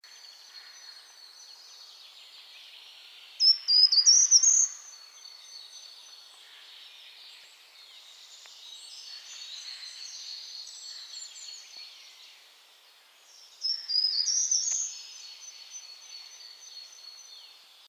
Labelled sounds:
Short-toed Treecreeper (Certhia brachydactyla)
- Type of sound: song
- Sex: male
- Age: adult
- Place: Berlin, Spandau Forest, Germany
- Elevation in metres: 30
- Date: 2022-03-15 10:23